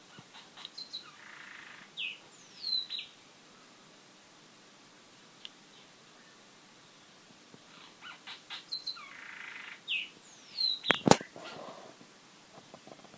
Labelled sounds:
Short-toed Rock Thrush (Monticola brevipes)
- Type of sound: call, song
- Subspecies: breviceps
- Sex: male
- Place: Brakwater, Khomas, Namibia
- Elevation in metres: 1500
- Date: 2015-05-11 17:00
- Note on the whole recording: Male song in response to seeing its own reflection in a window about one metre from where it was perched in the open. Recording was converted from Apple iphone to mp3 format using Audacity. No filters